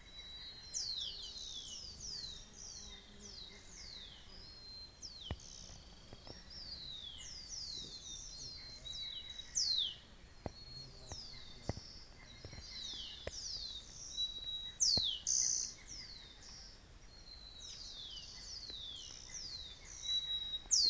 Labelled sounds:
Barred Forest Falcon (Micrastur ruficollis)
- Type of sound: dawn song